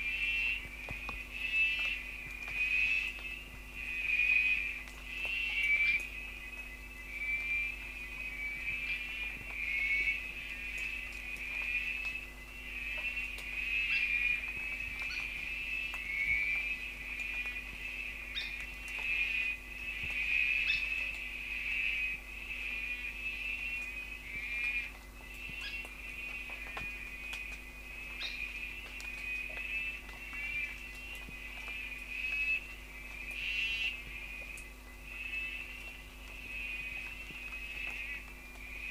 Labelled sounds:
Mountain Owlet-nightjar (Aegotheles albertisi)
- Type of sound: call